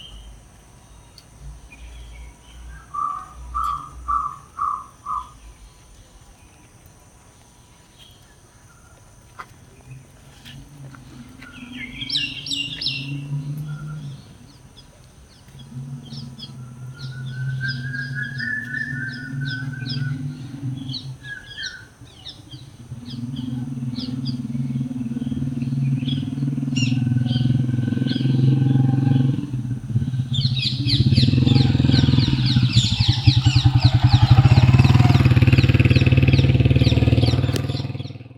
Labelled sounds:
Jungle Owlet (Glaucidium radiatum)
- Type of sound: call